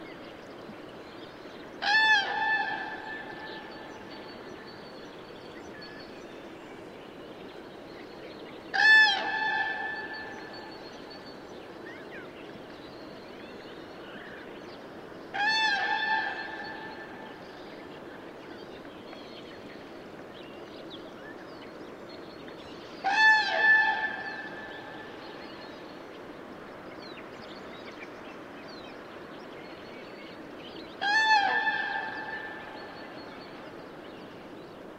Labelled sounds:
Common Crane (Grus grus)
- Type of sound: call
- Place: Raasepori, Tammisaari, Padva, Finland
- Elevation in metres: 15
- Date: 2010-04-11 15:20
- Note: Single bird calling